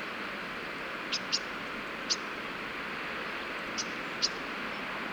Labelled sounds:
Common Starling (Sturnus vulgaris)
- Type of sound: flight call
- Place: Arrondissement de Quimper (near Cléden-Cap-Sizun), Finistere, Brittany, France
- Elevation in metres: 50
- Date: 2023-12-23 08:30